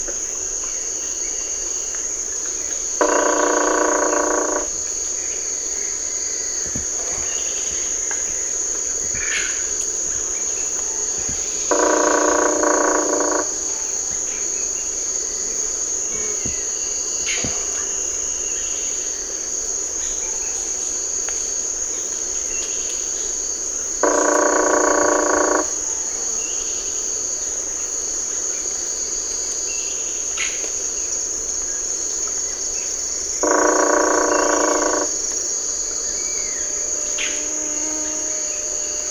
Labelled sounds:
Rufous-headed Woodpecker (Celeus spectabilis)
- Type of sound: drumming